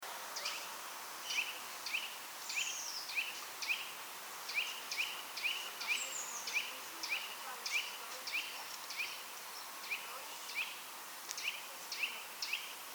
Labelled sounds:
Eurasian Nuthatch (Sitta europaea)
- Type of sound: call
- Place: Poznań, Poznań, Wielkopolskie, Poland
- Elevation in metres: 80
- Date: 2020-07-10 06:30
- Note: High pass filter 12dB/1kHz